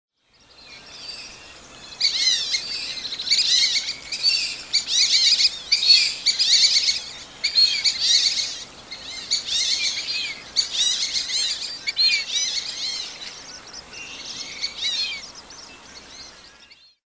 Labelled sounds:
Fulvous Whistling Duck (Dendrocygna bicolor)
- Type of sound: call
- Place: Lake Apopka Wildlife Drive, Orange County, Florida, United States
- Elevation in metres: 20
- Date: 2018-05-13 12:26
- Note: not seen in marsh